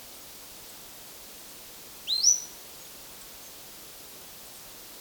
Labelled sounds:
Cordilleran Flycatcher (Empidonax occidentalis)
- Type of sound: song
- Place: Monarch, Cascade County, Montana, United States
- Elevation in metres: 1400
- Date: 2017-07-22 14:28
- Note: Amplified. High pass filter 6db